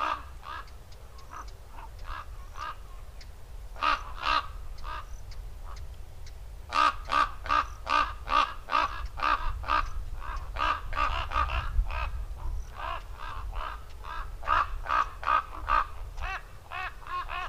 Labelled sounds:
Northern Raven (Corvus corax)